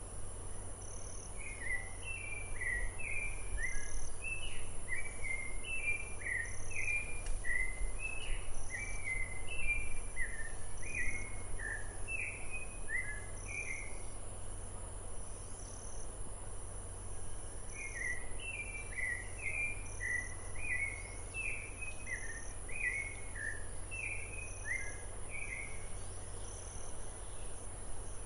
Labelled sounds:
Cocoa Thrush (Turdus fumigatus)
- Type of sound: song